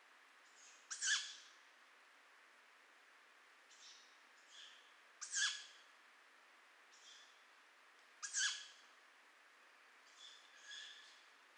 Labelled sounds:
Tawny Owl (Strix aluco)
- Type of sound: begging call